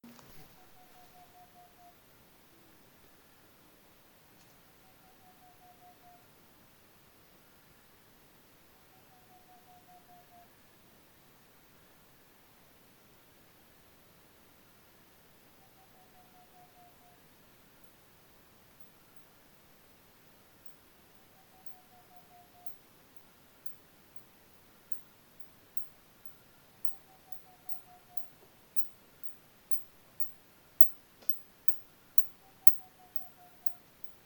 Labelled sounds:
Whiskered Screech Owl (Megascops trichopsis)
- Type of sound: song
- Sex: male
- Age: adult
- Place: Rancho Santa Barbara, Sonora, Mexico
- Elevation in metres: 1300
- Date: 2019-12-15 19:00
- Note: Cantando en bosque de pino-encino, escuchado desde la casa de la Reserva Monte Mojino en Santa Barbara durante el Conteo Navideño de Aves 2019